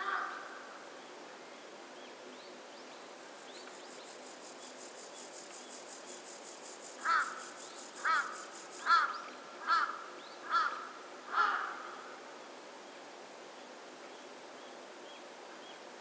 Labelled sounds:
Large-billed Crow (Corvus macrorhynchos)